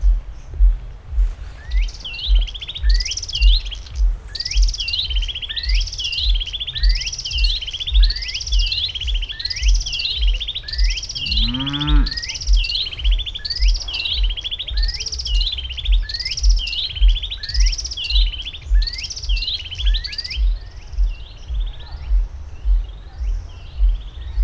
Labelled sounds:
Hunter's Cisticola (Cisticola hunteri)
- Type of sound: duet, song
- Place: Castle Lodge Mount Kenya, Kenya
- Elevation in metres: 2055
- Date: 2023-04-02 15:30